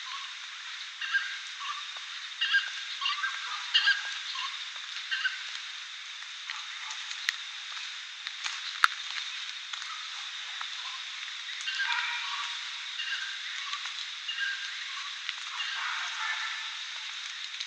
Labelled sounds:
Grey-cowled Wood Rail (Aramides cajaneus)
- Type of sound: song
- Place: Betim, Betim, Minas Gerais, Brazil
- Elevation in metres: 894
- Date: 2015-10-09 00:02
- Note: Only filter applied to remove hiss and out of scope sounds to preserve the primary song